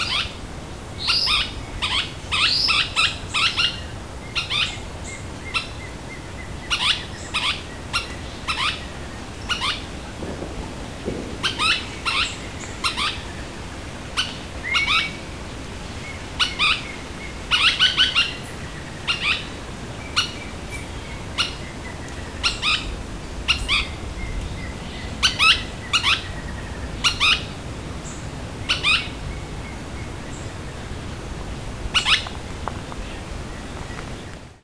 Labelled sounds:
White-eyed Foliage-gleaner (Automolus leucophthalmus)
- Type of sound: song